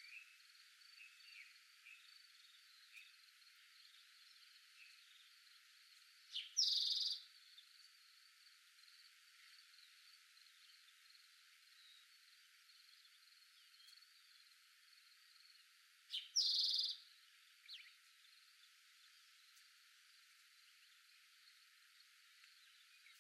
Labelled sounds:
Spotted Towhee (Pipilo maculatus)
- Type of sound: song